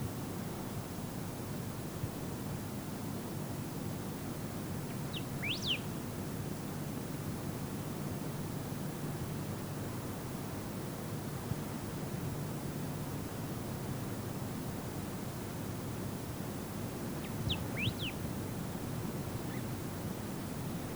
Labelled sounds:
Golden-billed Saltator (Saltator aurantiirostris)
- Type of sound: song